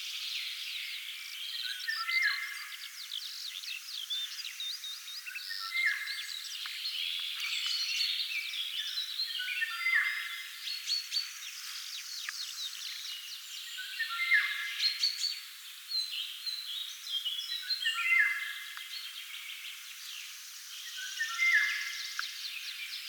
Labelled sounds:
Eurasian Golden Oriole (Oriolus oriolus)
- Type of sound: song